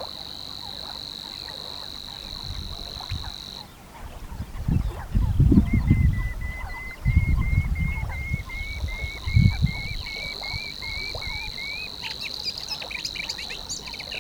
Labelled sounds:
Moustached Warbler (Acrocephalus melanopogon)
- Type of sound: song